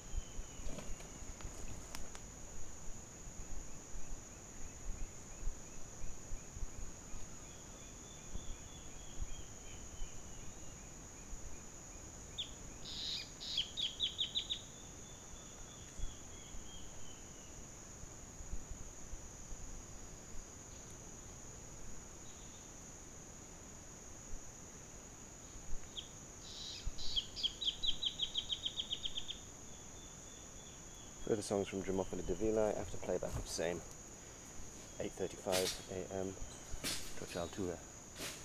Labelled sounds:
Striated Antbird (Drymophila devillei)
- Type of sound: song